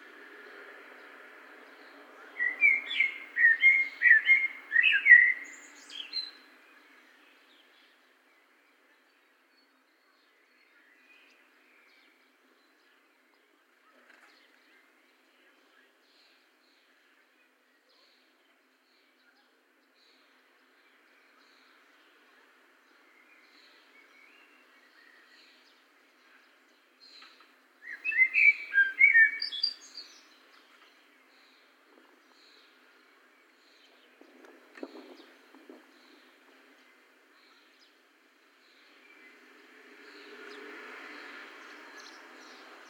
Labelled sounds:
Common Blackbird (Turdus merula)